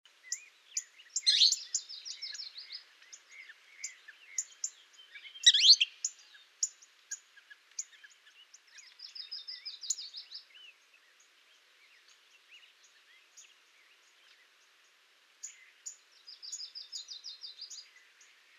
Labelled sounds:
Thick-billed Kingbird (Tyrannus crassirostris)
- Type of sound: call
- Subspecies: pompalis
- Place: Portal, Arizona, United States
- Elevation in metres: 1400
- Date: 2015-05-30 05:26
- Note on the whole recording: cont. pair, many minor calls throughout but also some long, quiet periods between major vocalizations; at about 2:50 the pair re-united near the nest tree and then about 3:55 one went off to strafe a Cooper's Hawk , reuniting again near the nest at 5:10, interval shortened at 5:19, then another strafing run (going after?) with re-uniting calls after 6:10; 2nd recording of this pair on this date